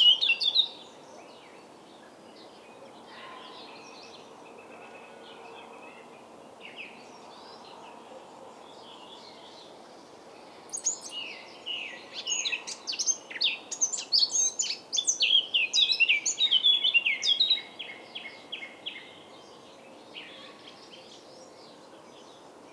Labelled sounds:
Eurasian Blackcap (Sylvia atricapilla)
- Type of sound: song